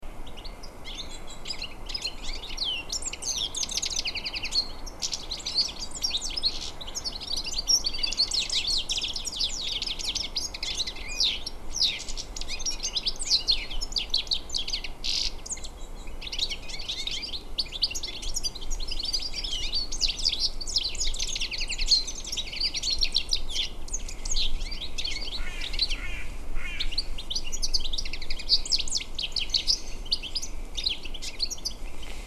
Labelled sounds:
European Goldfinch (Carduelis carduelis)
- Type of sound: song
- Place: Malta Lake, Poznań, Wielkopolskie Voivodeship, Poland
- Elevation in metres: 60
- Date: 2013-03-27 07:00